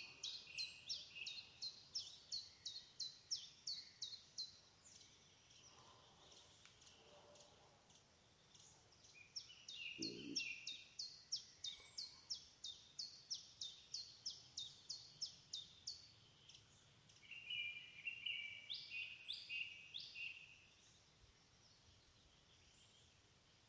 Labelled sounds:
Common Chiffchaff (Phylloscopus collybita)
- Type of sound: song